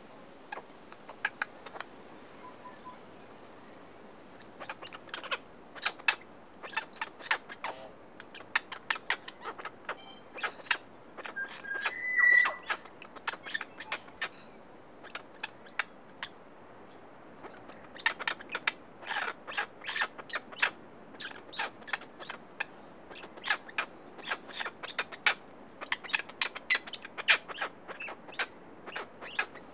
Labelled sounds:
New Zealand Kaka (Nestor meridionalis)
- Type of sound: call